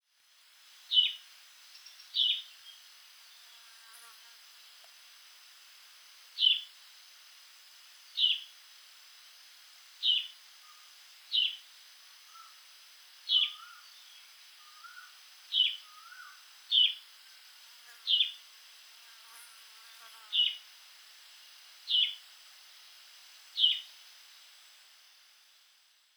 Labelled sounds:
Hill Prinia (Prinia superciliaris)
- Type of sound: song
- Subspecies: klossi
- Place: Tad Fane, Paksong KM38, Champasak, Laos
- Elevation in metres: 950
- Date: 2021-03-21 07:00